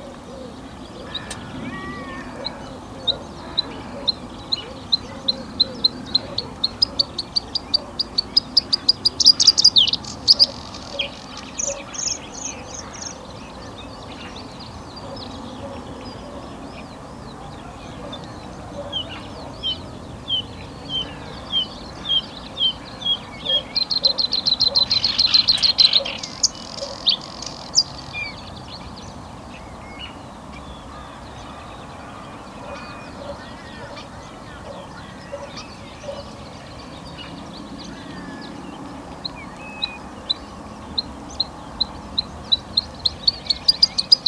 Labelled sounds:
Bluethroat (Luscinia svecica)
- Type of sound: song